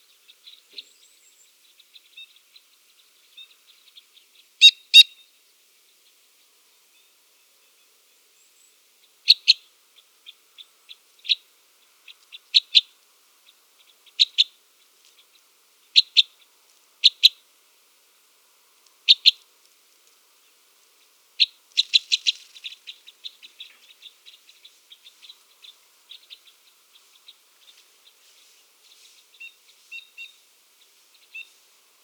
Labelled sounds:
Two-barred Crossbill (Loxia leucoptera)
- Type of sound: call, trumpet call
- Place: Guleng, Håkøya, Tromsø, Troms, Norway
- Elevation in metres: 10
- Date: 2019-10-14 11:00
- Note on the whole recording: Zoom F4 Telinga MK2